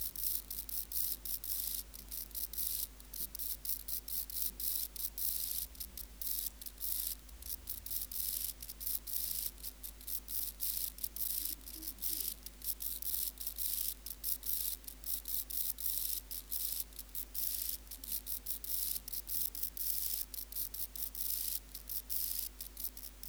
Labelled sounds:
Chorthippus karelini
- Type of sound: courtship song